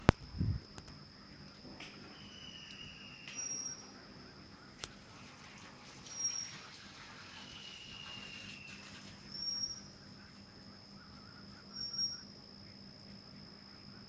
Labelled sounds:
Malabar Whistling Thrush (Myophonus horsfieldii)
- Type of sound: call, flight call, song
- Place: Bardez (near Penha de França), North Goa, Goa, India
- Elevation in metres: 40
- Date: 2018-11-11 06:11